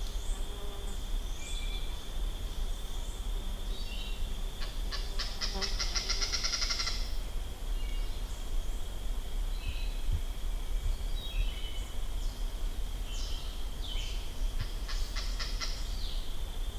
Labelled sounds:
Lineated Foliage-gleaner (Syndactyla subalaris)